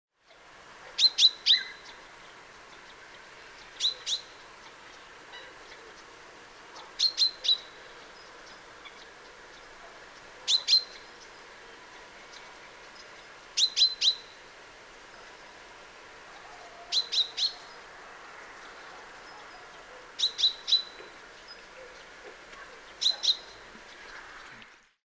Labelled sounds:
Common Chaffinch (Fringilla coelebs)
- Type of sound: call
- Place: Réserve Naturelle Du Haut Geer (near Geer), Liège, Wallonie, Belgium
- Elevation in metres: 130
- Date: 2021-01-22 15:00